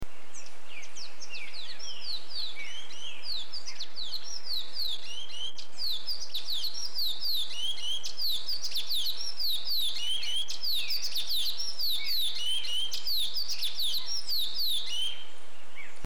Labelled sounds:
Azure-shouldered Tanager (Thraupis cyanoptera)
- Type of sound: song
- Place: Reserva Ecológica de Guapiaçu, RJ, Brazil
- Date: 2006-10-16 11:25